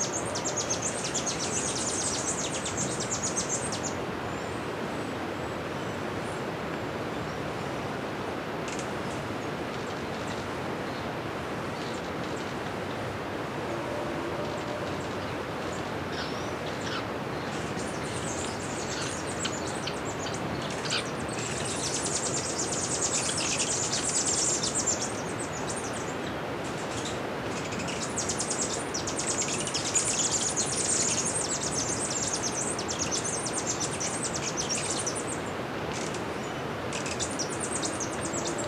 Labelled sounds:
Tyrian Metaltail (Metallura tyrianthina)
- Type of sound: call